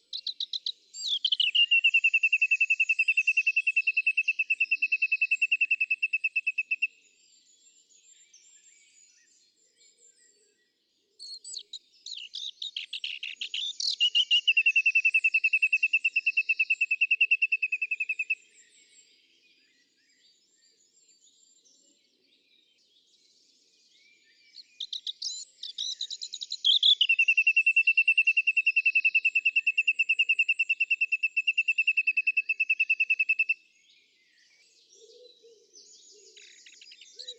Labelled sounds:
Eurasian Blackcap (Sylvia atricapilla)